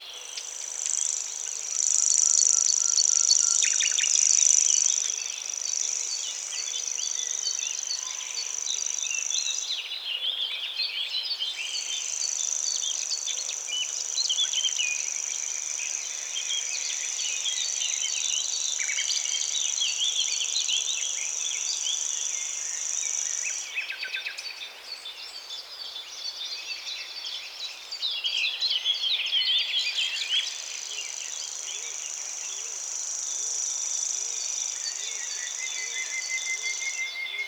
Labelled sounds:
Common Grasshopper Warbler (Locustella naevia)
- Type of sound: song
- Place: Mainz-Bingen (near Ingelheim am Rhein), Darmstadt, Rhineland-Palatinate, Germany
- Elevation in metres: 80
- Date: 2021-04-25 09:30